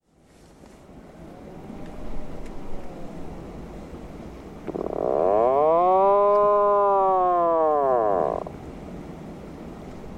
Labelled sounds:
Atlantic Puffin (Fratercula arctica)
- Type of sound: call
- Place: Skellig Michael, County Kerry, Ireland
- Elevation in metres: 100
- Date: 2015-06-24 16:30
- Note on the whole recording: Puffins make a range of murmuring groans from inside their burrows. Depending on the sound's duration, pitch and rhythm, the likeness can be to a rumbling tummy, a motorbike or a chainsaw. In reality, the murmur is variable and it is best to regard it as a continuum that can be anything from soft and low (like lowing cattle) to rising in volume and stalling in delivery: thereby sounding mechanical. On this clip three variations are represented. Also recorded are chick calls. As far as I could ascertain, the same adult was responsible for each main sound. Other Puffins, inside burrows nearby, can be heard in the background. The chick seems to call in response to the sound of the parent. Its calls occur from 0:14 for nine seconds; from 0:55 for fifteen seconds; from 1:17 until the end. I did not see the chick so I cannot say how old it was. Other chicks that I did see varied from very young to just over half-grown